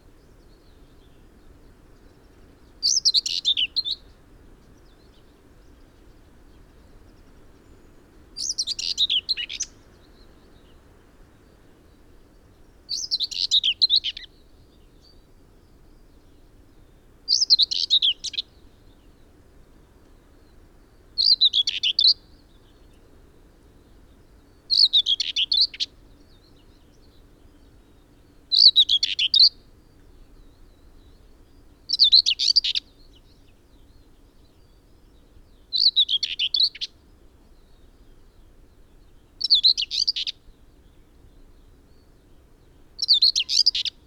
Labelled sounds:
Common Whitethroat (Curruca communis)
- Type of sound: song